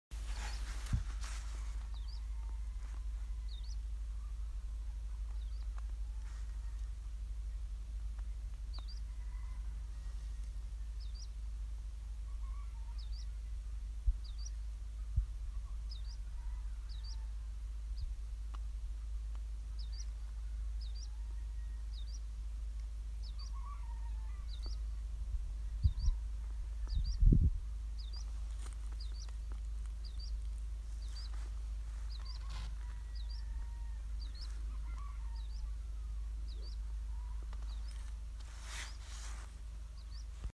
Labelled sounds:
Hume's Leaf Warbler (Phylloscopus humei)
- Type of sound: call
- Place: Al Jahra, Kuwait
- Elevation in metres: 240
- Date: 2016-11-28 09:30